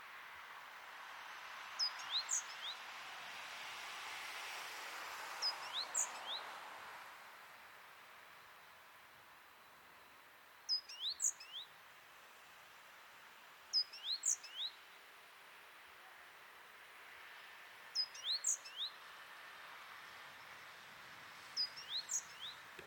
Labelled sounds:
Great Tit (Parus major)
- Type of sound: call